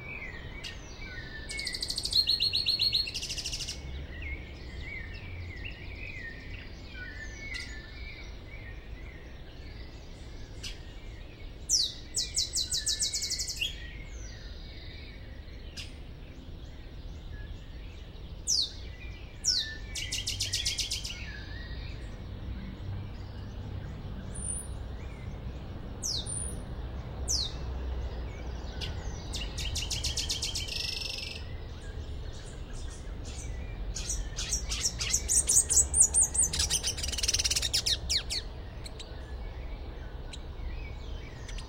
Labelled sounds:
White-throated Towhee (Melozone albicollis)
- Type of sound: song